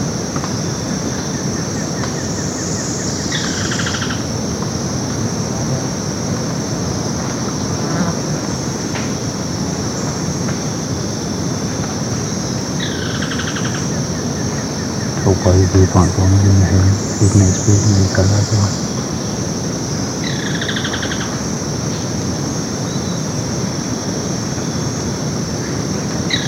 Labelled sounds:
Collared Trogon (Trogon collaris)
- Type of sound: call